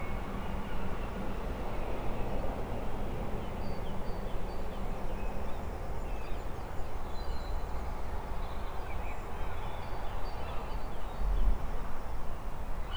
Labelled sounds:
Great Tit (Parus major)
- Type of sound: song
- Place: Great Britain (near Highbridge), Somerset, England, United Kingdom
- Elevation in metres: 10
- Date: 2024-04-17 05:45